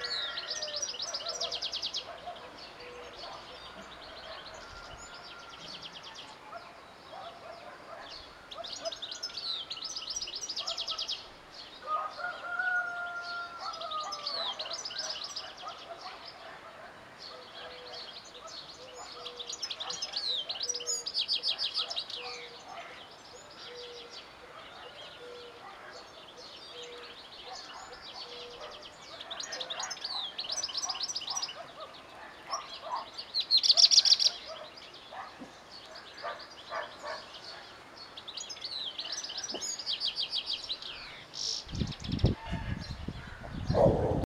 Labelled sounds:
European Goldfinch (Carduelis carduelis)
- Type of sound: song